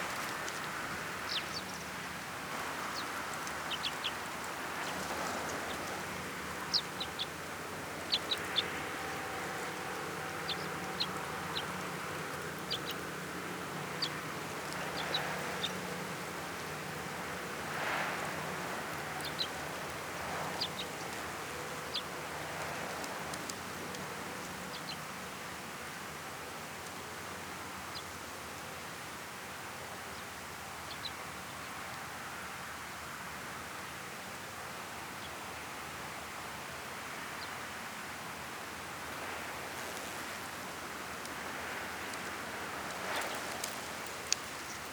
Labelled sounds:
Tawny Pipit (Anthus campestris)
- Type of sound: aggression call, alarm call, flight call
- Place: Port-Vendres, Pyrénées-Orientales, Occitanie, France
- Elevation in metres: 50
- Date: 2018-05-20 06:30